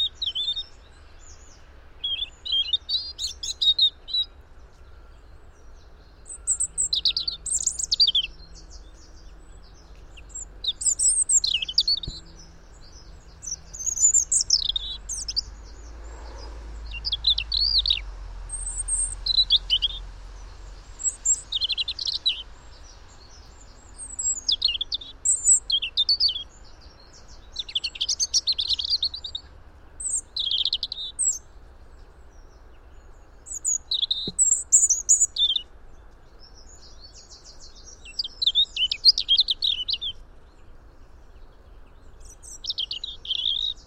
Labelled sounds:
European Robin (Erithacus rubecula)
- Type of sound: song